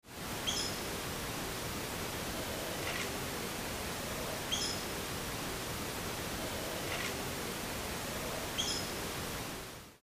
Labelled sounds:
Collared Aracari (Pteroglossus torquatus)
- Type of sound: Call
- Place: Lamanai Outpost Lodge, Belize
- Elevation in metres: 20
- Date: 2011-03-28